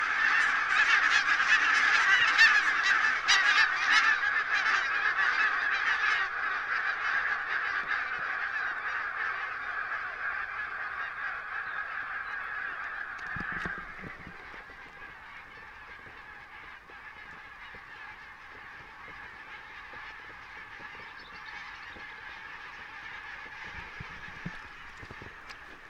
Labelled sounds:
Barnacle Goose (Branta leucopsis)
- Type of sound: flight call
- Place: Lissadell, Sligo, County Sligo, Ireland
- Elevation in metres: 50
- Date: 2022-02-13 12:00